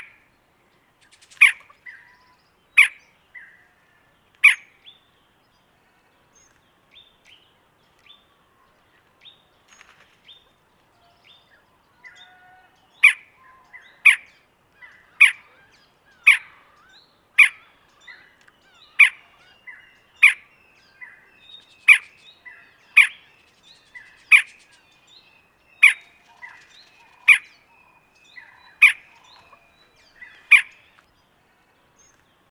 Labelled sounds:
Black-throated Barbet (Tricholaema melanocephala)
- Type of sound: call